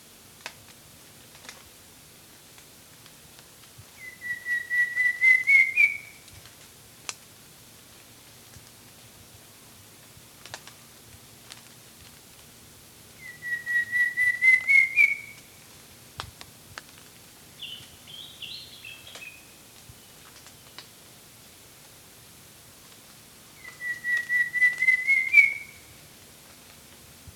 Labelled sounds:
Speckle-breasted Antpitta (Cryptopezus nattereri)
- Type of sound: song